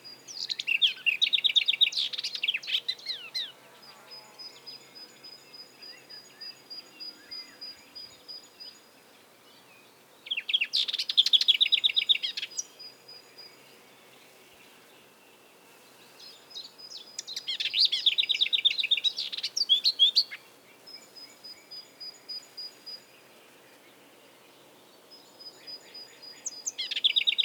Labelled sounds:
Hume's Whitethroat (Curruca althaea)
- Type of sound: song